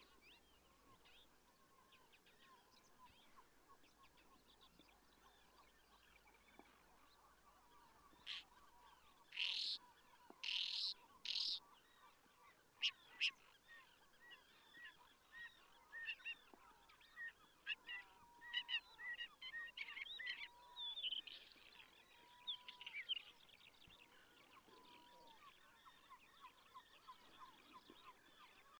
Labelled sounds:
Isabelline Wheatear (Oenanthe isabellina)
- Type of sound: song